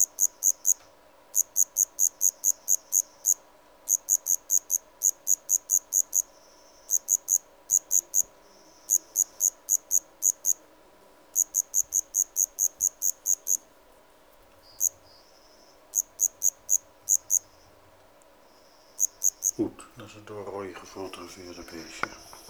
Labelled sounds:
Eumodicogryllus theryi
- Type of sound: calling song